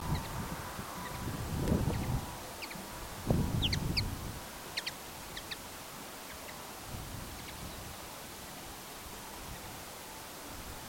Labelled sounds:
Common Linnet (Linaria cannabina)
- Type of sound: call
- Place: De Cocksdorp, Texel, Noord-Holland, Netherlands
- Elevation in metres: 10
- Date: 2017-05-05 08:00